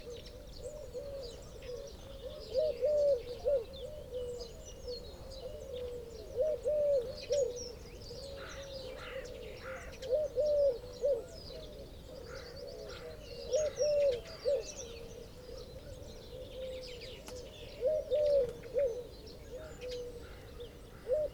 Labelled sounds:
Eurasian Collared Dove (Streptopelia decaocto)
- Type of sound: call, song
- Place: Ryedale District (near Helperthorpe), North Yorkshire, England, United Kingdom
- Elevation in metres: 80
- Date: 2017-03-11 06:08